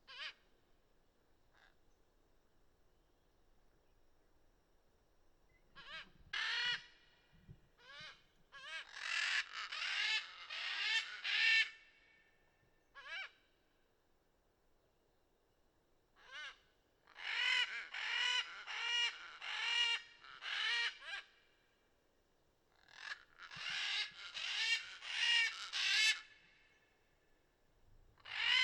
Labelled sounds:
Military Macaw (Ara militaris)
- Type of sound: call